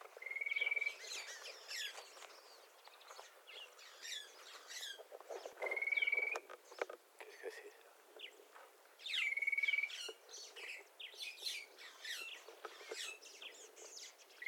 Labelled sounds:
Brubru (Nilaus afer)
- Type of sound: call
- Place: Babati, Manyara Region, Tanzania
- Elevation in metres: 1100
- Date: 2018-06-14 11:30